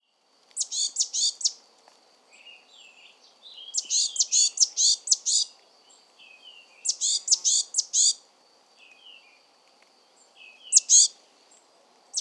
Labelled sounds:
Eurasian Blue Tit (Cyanistes caeruleus)
- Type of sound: call
- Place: Cordes-sur-Ciel, Tarn, Occitanie, France
- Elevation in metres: 200
- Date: 2020-04-02 17:25